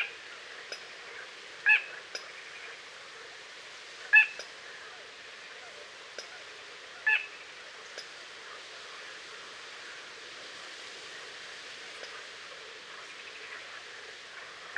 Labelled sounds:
Little Crake (Zapornia parva)
- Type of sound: song